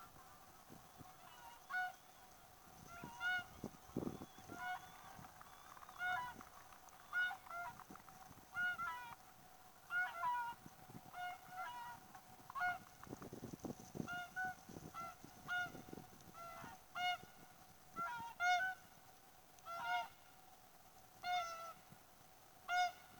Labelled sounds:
Whooper Swan (Cygnus cygnus)
- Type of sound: call, flight call
- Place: Tacumshin Lake (East End), County Wexford, Ireland
- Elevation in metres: 0
- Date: 2023-12-05 23:00